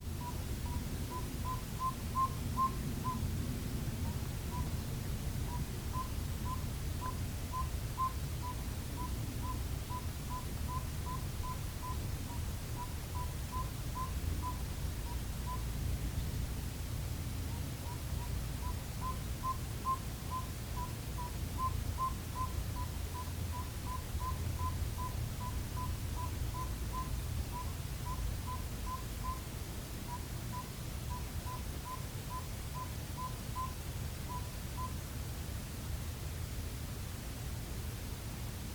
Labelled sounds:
Northern Saw-whet Owl (Aegolius acadicus)
- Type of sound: song
- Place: Prince George's Co., Maryland, United States
- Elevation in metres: 5
- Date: 2010-01-10 18:00
- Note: Tooting in winter, which is sometimes argued to not occur in winter range. Responded to playback in this manner for about 4 minutes